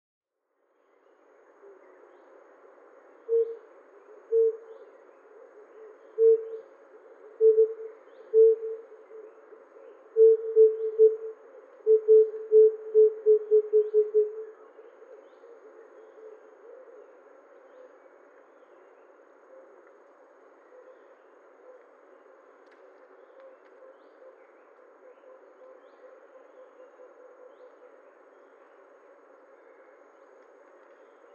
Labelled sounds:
Tambourine Dove (Turtur tympanistria)
- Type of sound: song
- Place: Harenna Forest, Ethiopia
- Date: 2015-12-12 10:00